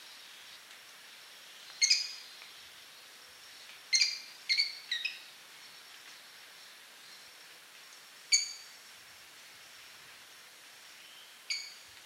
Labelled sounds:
White-bellied Tody-Tyrant (Hemitriccus griseipectus)